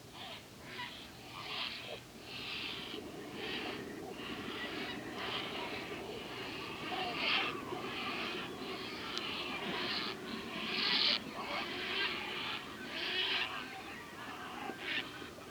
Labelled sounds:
Grey Heron (Ardea cinerea)
- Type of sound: alarm call, flight call, nocturnal flight call
- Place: Radonvilliers, Aube, Grand Est, France
- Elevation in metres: 140
- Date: 2022-01-01 00:00